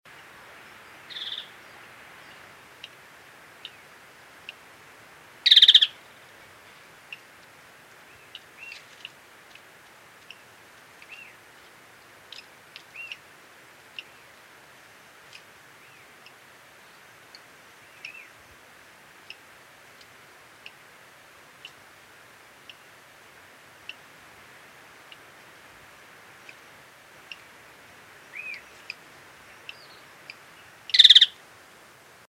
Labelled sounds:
Magellanic Tapaculo (Scytalopus magellanicus)
- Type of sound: call
- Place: Río Lenca, Parque Nacional Alerce Andino, Llanquihue, Los Lagos, Chile
- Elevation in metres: 150
- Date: 2020-02-27 19:03
- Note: DCB 802-1j